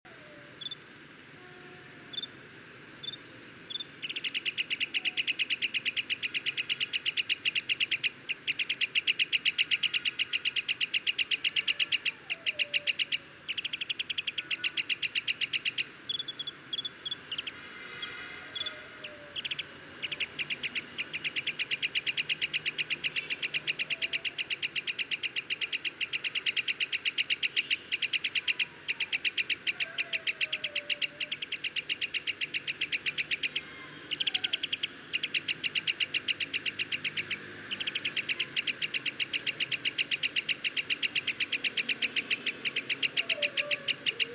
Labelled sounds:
Black-headed Sibia (Heterophasia desgodinsi)
- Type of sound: alarm call
- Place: Central Da Lạt, Lam Dong, Vietnam
- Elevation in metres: 1500
- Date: 2013-01-05 11:22
- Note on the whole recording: Recorded from the balcony of our hotel